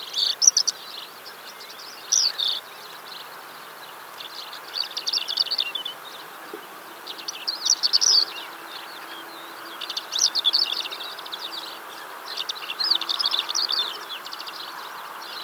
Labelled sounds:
Greater Short-toed Lark (Calandrella brachydactyla)
- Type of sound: song